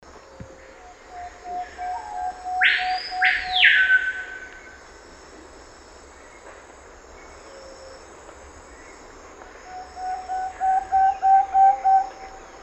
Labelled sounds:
Thrush-like Antpitta (Myrmothera campanisona)
- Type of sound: song
- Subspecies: campanisona
- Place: Fredberg logging road, Sipaliwini, Suriname
- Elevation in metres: 90
- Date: 2019-07-28 10:31